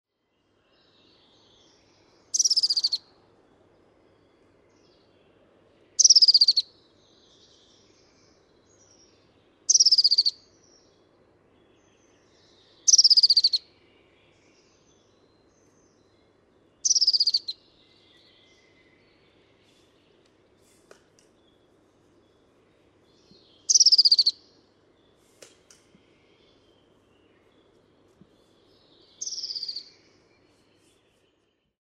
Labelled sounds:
Azure Tit (Cyanistes cyanus)
- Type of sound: call, song
- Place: Sarytogay, Uygur District, Almaty Province, Kazakhstan
- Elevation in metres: 750
- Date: 2022-05-17 07:00
- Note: Call or song?